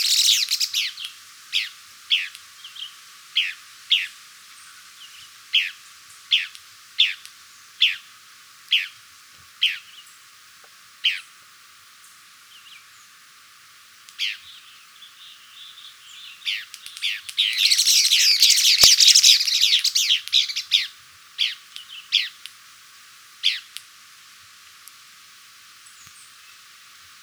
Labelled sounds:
Three-striped Flycatcher (Conopias trivirgatus)
- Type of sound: song